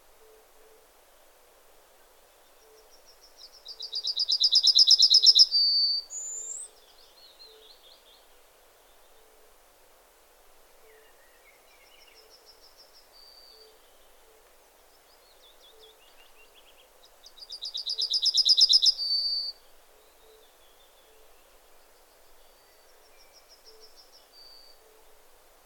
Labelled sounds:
Yellowhammer (Emberiza citrinella)
- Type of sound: song